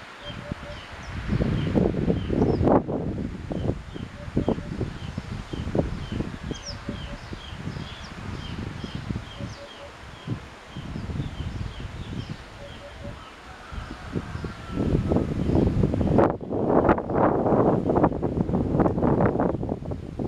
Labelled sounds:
Eurasian Hoopoe (Upupa epops)
- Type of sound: song